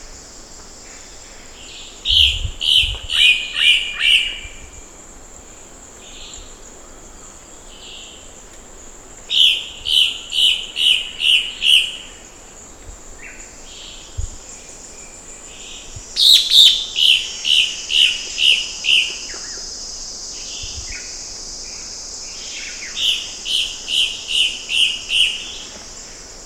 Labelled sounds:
Black-billed Scythebill (Campylorhamphus falcularius)